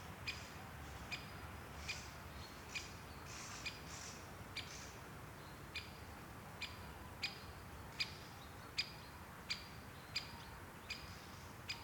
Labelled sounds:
Great Spotted Woodpecker (Dendrocopos major)
- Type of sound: call